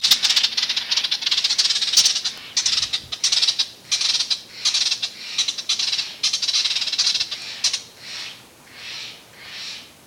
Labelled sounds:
Grey-barred Wren (Campylorhynchus megalopterus)
- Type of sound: call
- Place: Cerro San Felipe (La Cumbre), Oaxaca, Mexico
- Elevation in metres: 2600
- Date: 2001-03-21 08:00
- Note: ID certainty 100%. (Archiv. tape 125 side A track 38 seq. A)